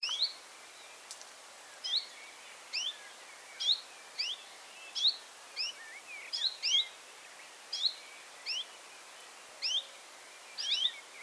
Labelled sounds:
Common Chiffchaff (Phylloscopus collybita)
- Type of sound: alarm call
- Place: Ripe di Civitella, TE, Italy
- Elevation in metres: 700
- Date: 2016-05-22 18:30